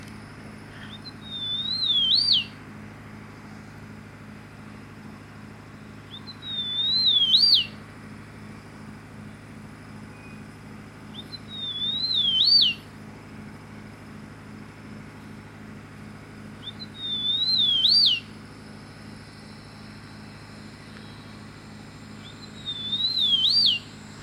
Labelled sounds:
Sunda Bush Warbler (Horornis vulcanius)
- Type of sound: song
- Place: Crocker Range NP, Sabah, Borneo, Malaysia
- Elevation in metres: 1800
- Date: 2015-08-23 13:30